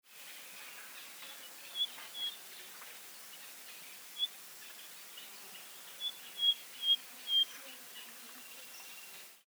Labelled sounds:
Western Black-headed Batis (Batis erlangeri)
- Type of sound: call
- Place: East part of Queen Elizabeth National Park, Uganda
- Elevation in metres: 950
- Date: 2015-03-04 08:02